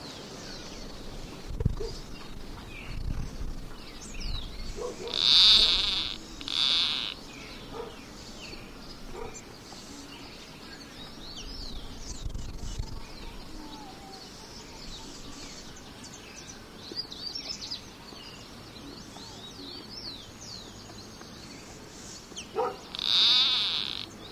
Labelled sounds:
White-tipped Plantcutter (Phytotoma rutila)
- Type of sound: song